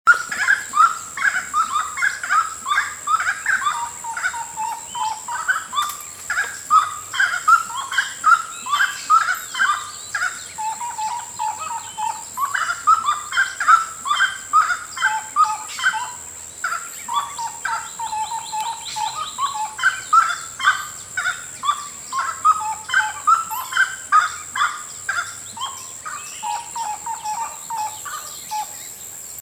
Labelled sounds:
Grey-cowled Wood Rail (Aramides cajaneus)
- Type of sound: song
- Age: adult
- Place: Anapoima, Cundinamarca, Colombia
- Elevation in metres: 800
- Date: 2019-11-24 14:00